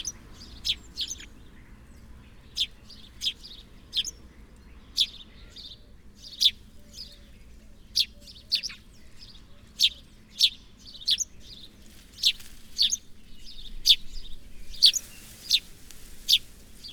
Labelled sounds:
Eurasian Tree Sparrow (Passer montanus)
- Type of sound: call
- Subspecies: montanus
- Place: Ryedale District (near Helperthorpe), North Yorkshire, England, United Kingdom
- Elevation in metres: 80
- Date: 2019-01-26 08:08